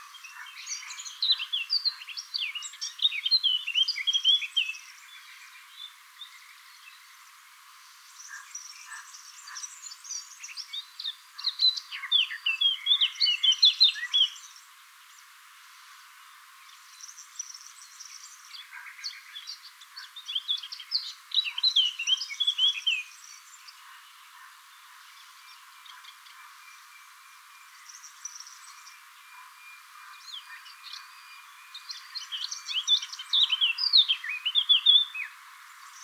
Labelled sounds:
Eurasian Blackcap (Sylvia atricapilla)
- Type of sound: song
- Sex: male
- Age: adult
- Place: Valle de Lecrín (near Padul), Granada, Andalusia, Spain
- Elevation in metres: 750
- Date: 2023-04-27 11:07